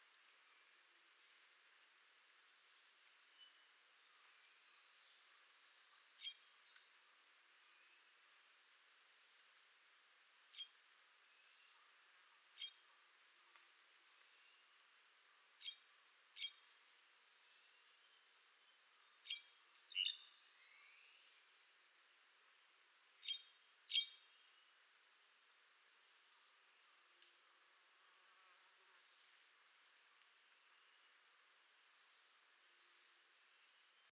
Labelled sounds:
Brown-backed Solitaire (Myadestes occidentalis)
- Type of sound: song